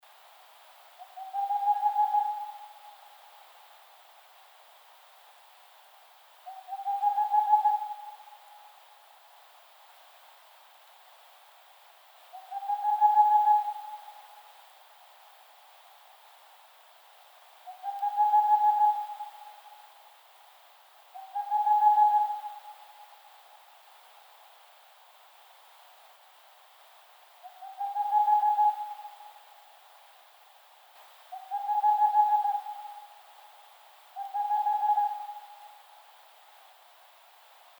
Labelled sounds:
Boreal Owl (Aegolius funereus)
- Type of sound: song
- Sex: male
- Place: Gmina Krzynowłoga Mała (near Grabowo-Zawady), Przasnysz County, Masovian Voivodeship, Poland
- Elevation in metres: 190
- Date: 2013-05-03 22:00
- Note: Habitat: coniferous forest. Same bird (XC140673)